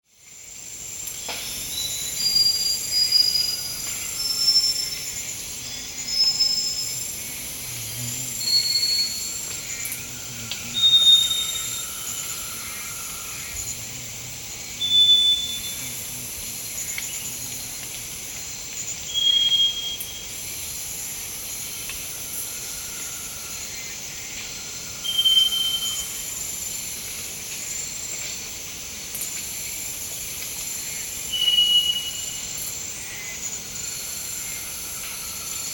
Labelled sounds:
Southern Nightingale-Wren (Microcerculus marginatus)
- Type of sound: song
- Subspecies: occidentalis
- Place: Esmeraldas: Playa de Oro, village and vicinity, Río Santiago, Ecuador
- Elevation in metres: 280
- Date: 2000-04-02